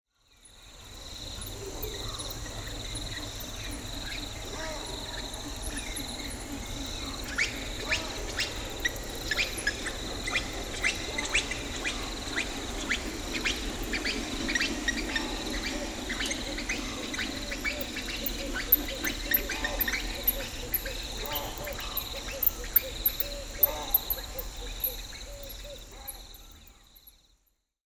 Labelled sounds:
Spur-winged Goose (Plectropterus gambensis)
- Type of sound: flight call
- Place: Limpopo River, Botswana
- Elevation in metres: 550
- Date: 2023-09-04 17:30